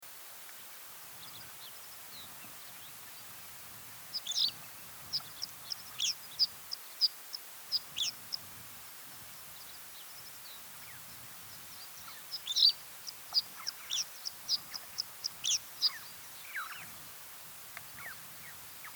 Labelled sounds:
Blyth's Pipit (Anthus godlewskii)
- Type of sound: song
- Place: Khustain Nuruu National Park, Argalant, Töv, Mongolia
- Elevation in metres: 1600
- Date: 2017-06-05 04:19